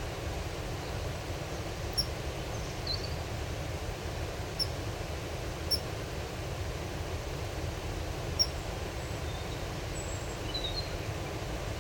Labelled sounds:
Common Kingfisher (Alcedo atthis)